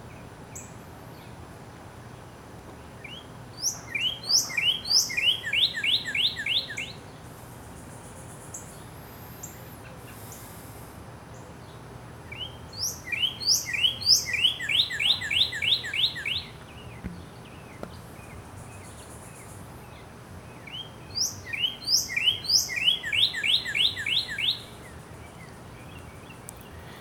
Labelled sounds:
Northern Cardinal (Cardinalis cardinalis)
- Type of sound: song